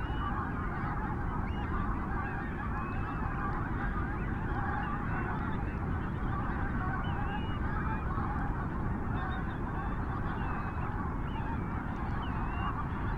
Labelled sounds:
Pink-footed Goose (Anser brachyrhynchus)